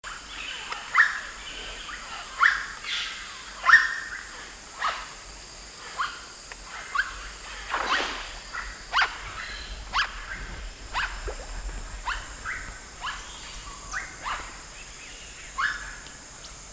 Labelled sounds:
Crested Oropendola (Psarocolius decumanus)
- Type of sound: call
- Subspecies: decumanus
- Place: Yarina Lodge, Rio Napo, Orellana, Ecuador
- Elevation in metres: 320
- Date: 2017-01-17 08:30
- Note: In small lagoon near lodge. Recording unmodified